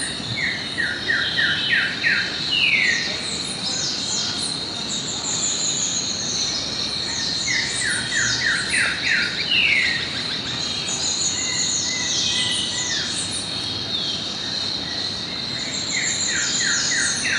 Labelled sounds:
Amazonian Umbrellabird (Cephalopterus ornatus)
- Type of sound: song